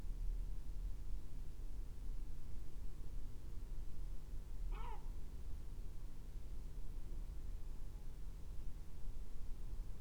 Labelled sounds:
Great Black-backed Gull (Larus marinus)
- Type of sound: nocturnal flight call
- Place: Minnertsga, Waadhoeke, Friesland, Netherlands
- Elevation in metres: 0
- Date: 2023-03-17 23:30